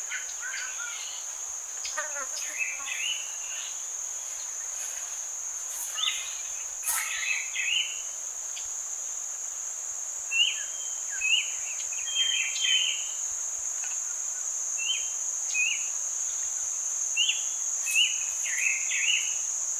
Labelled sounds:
Red-tailed Greenbul (Criniger calurus)